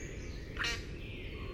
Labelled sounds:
Crested Drongo (Dicrurus forficatus)
- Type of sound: call
- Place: Pomoni, Anjouan, Comoros
- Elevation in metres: 460
- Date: 2017-10-15 09:00